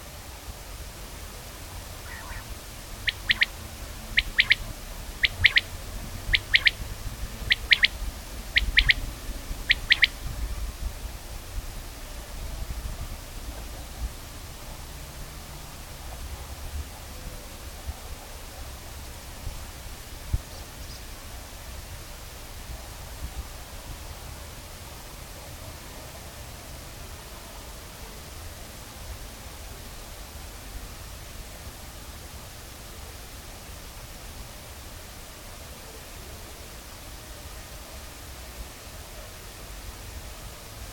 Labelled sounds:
Common Quail (Coturnix coturnix)